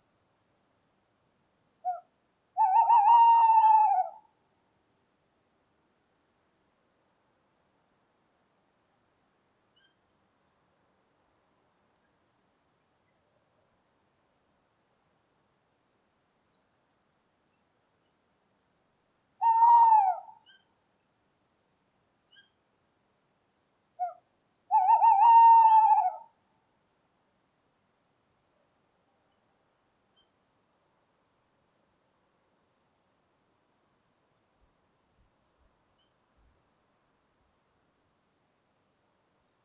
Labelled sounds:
Tawny Owl (Strix aluco)